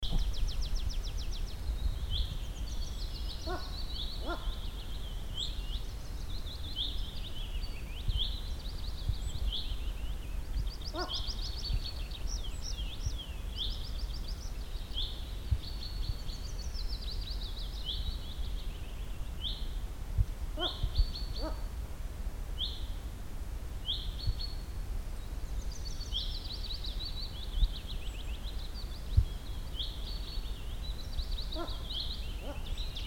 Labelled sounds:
Ural Owl (Strix uralensis)
- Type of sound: alarm call
- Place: Hedmark, Norway
- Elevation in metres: 380
- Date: 2014-06-01 10:30